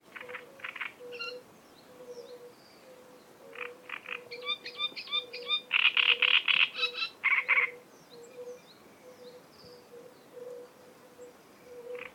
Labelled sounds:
Great Reed Warbler (Acrocephalus arundinaceus)
- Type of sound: song
- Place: Biebrzański NP, Gmina Jaświły, Mońki County, Podlaskie Voivodeship, Poland
- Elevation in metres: 110
- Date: 2022-06-05 14:40